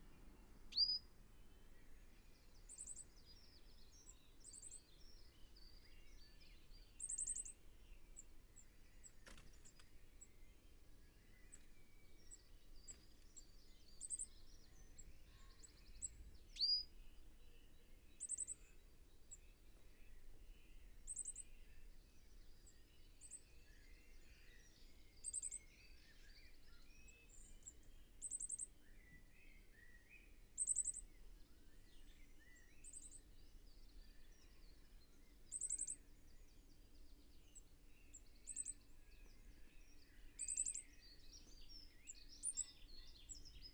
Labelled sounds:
Coal Tit (Periparus ater)
- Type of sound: call